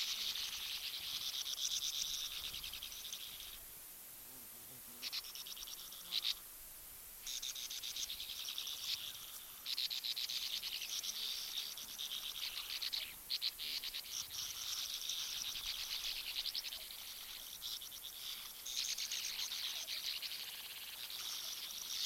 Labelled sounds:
Sand Martin (Riparia riparia)